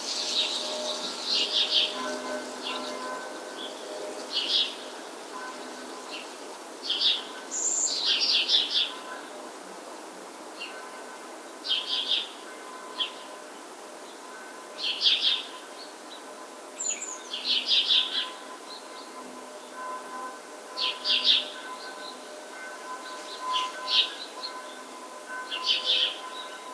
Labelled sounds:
House Sparrow (Passer domesticus)